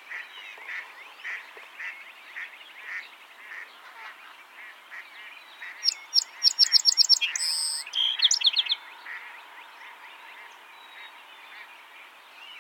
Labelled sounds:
Song Sparrow (Melospiza melodia)
- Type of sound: song